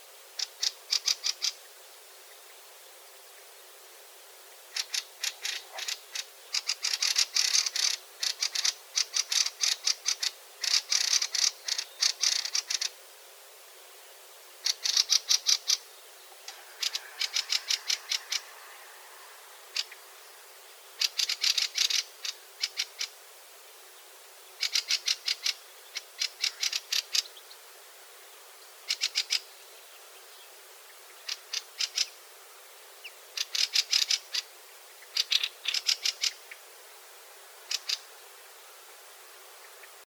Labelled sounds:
Fieldfare (Turdus pilaris)
- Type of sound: call